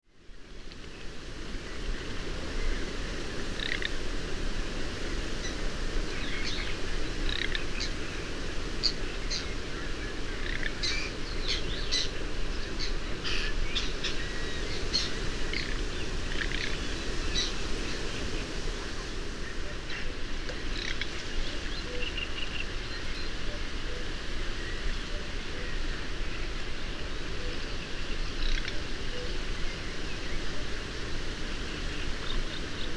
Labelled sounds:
Garganey (Spatula querquedula)
- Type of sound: call
- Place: Gmina Narewka (near Michnówka), Hajnówka County, Podlaskie Voivodeship, Poland
- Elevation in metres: 140
- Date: 2007-06-01 20:30